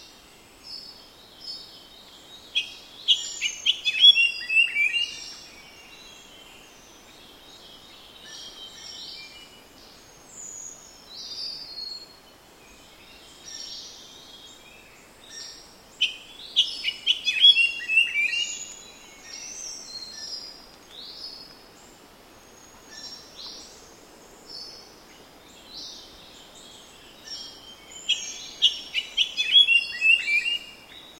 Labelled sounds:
Visayan Bulbul (Hypsipetes guimarasensis)
- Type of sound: song